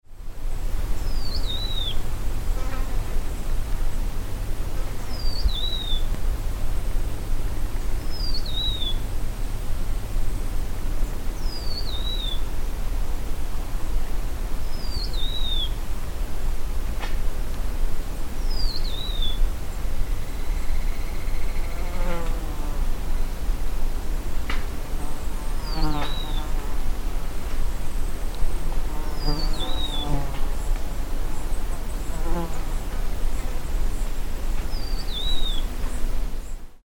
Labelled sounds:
Chestnut-bellied Mountain Tanager (Dubusia castaneoventris)
- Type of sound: song
- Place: Pacoyan Property, Carpish Mountains, Peru
- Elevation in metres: 2900
- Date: 2009-10-28 12:20
- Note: Not seen well ID corrected (and I agree) by Willem-Pier Vellinga